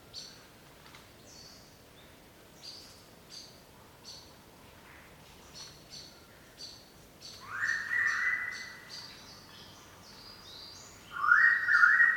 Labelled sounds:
Noisy Pitta (Pitta versicolor)